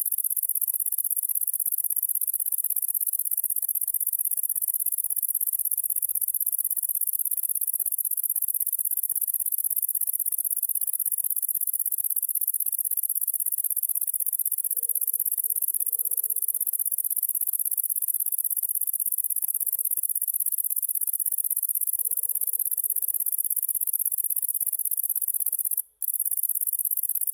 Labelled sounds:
Great Green Bush-cricket (Tettigonia viridissima)
- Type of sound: calling song